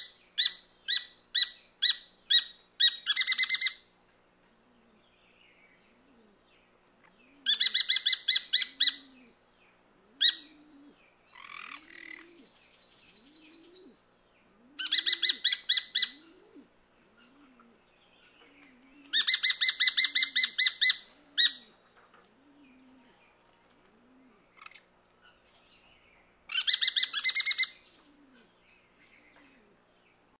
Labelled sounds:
Grey-breasted Parakeet (Pyrrhura griseipectus)